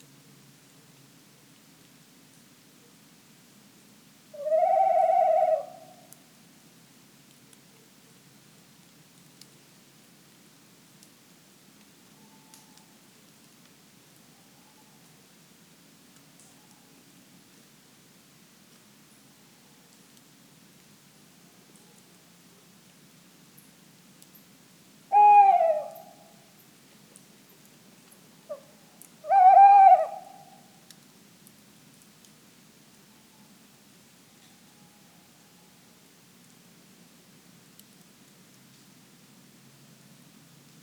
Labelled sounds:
Tawny Owl (Strix aluco)
- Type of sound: song